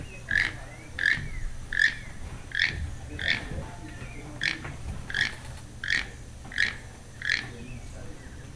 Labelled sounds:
Keel-billed Toucan (Ramphastos sulfuratus)
- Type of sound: song
- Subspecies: brevicarinatus
- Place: Laguna del Lagarto Lodge, Boca Tapada, Alajuela, Costa Rica., Costa Rica
- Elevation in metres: 50
- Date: 2022-04-13 15:30